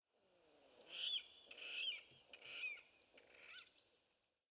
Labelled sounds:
Water Rail (Rallus aquaticus)
- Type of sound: call
- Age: adult
- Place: Flix, La Ribera d'Ebre, Catalunya, Spain
- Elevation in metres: 40
- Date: 2024-03-10 17:29